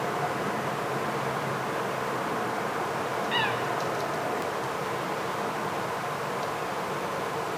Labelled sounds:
Eurasian Coot (Fulica atra)
- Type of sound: nocturnal flight call
- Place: Montpellier, Hérault, Occitanie, France
- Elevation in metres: 40
- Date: 2022-12-27 20:10